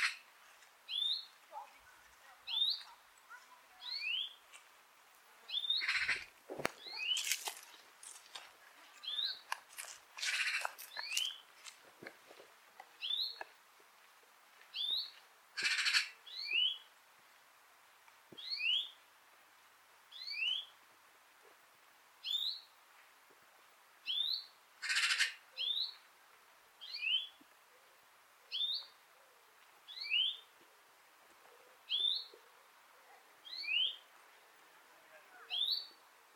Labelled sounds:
European Greenfinch (Chloris chloris)
- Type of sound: call